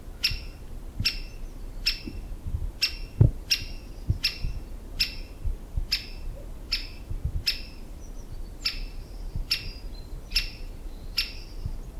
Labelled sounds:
Great Spotted Woodpecker (Dendrocopos major)
- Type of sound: call
- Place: Laakdal, Limburg, Vlaanderen, Belgium
- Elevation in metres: 40
- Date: 2017-01-22 11:20